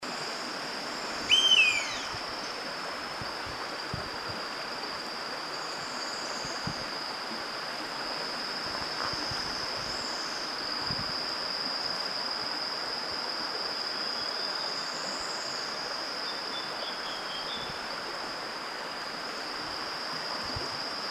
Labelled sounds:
Grey-lined Hawk (Buteo nitidus)
- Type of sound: call
- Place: El Caucho Biological Station, Tumbes, Peru
- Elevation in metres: 350
- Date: 2009-06-22 10:10
- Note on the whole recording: Natural calls from a perched bird (only seen at end, as it flew over) in deciduous forest along quebrada